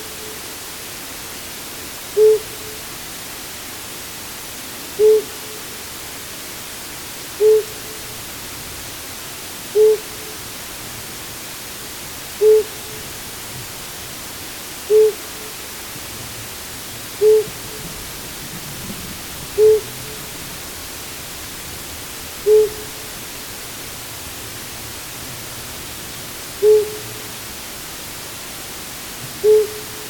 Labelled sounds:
Flammulated Owl (Psiloscops flammeolus)
- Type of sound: song